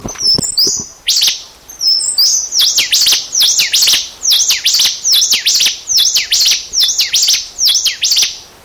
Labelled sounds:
Cabanis's Wren (Cantorchilus modestus)
- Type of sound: song
- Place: Choluteca, Honduras
- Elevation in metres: 1200
- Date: 2015-11-01 14:30
- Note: desde el cerro Chinchayote